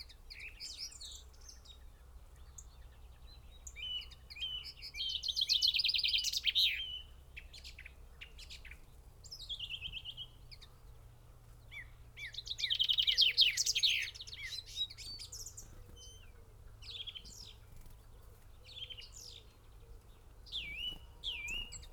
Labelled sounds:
Common Chaffinch (Fringilla coelebs)
- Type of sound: song